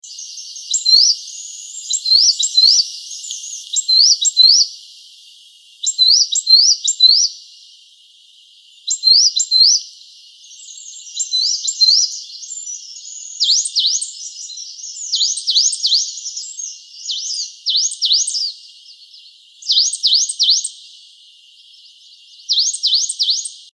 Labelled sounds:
Yellow-bellied Tit (Pardaliparus venustulus)
- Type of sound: call, song
- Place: Wuling Shan Nature Reserve, Hebei Province, China
- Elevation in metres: 1800
- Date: 2021-06-19 04:54